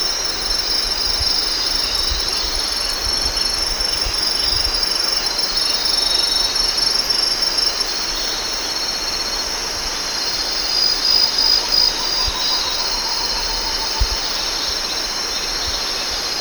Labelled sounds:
Rufescent Screech Owl (Megascops ingens)